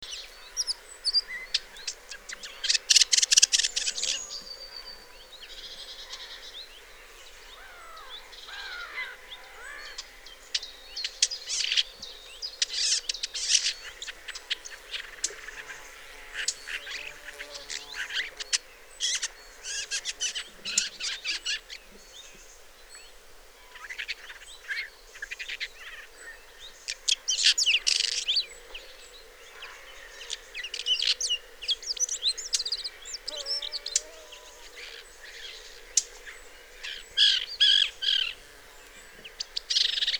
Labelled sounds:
Red-backed Shrike (Lanius collurio)
- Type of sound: subsong
- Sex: male
- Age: adult
- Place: Riguldi / Rickul, Lääne-Nigula Parish, Lääne maakond, Estonia
- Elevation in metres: 0
- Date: 2020-07-20 06:00
- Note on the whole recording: I saw two males, one female and three juveniles in a group. This song was from one of the males. The two males were quite close to each other, at the tops of juniper bushes, but ignoring each other. I thought that there was just one territory at this field, but I am not sure anymore. Also, lots of mosquitos audible